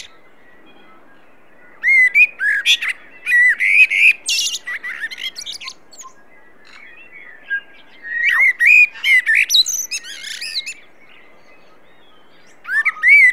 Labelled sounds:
Common Blackbird (Turdus merula)
- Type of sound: song